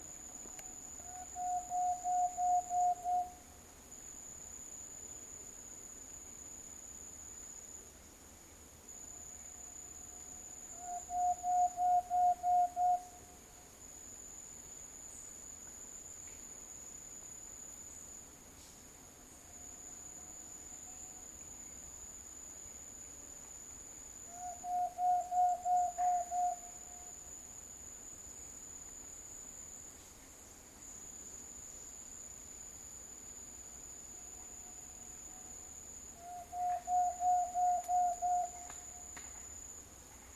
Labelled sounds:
Thrush-like Antpitta (Myrmothera campanisona)
- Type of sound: song
- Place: Zuid, near Berlijn, Para, Suriname
- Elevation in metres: 18
- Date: 2012-12-05 08:15
- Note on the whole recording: Distance to mic. 5m. Fourteen song phrases. Natural song from ground, countersinging with another distantly